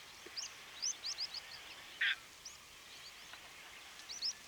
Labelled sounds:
Little Egret (Egretta garzetta)
- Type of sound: flight call
- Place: Héliport CROSS Gris Nez (near Audinghen), Pas-de-Calais, Hauts-de-France, France
- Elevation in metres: 50
- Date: 2021-10-16 08:00
- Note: Long range flight call